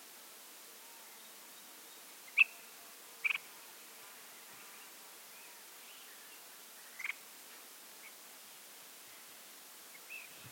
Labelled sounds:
Ash-throated Flycatcher (Myiarchus cinerascens)
- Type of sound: song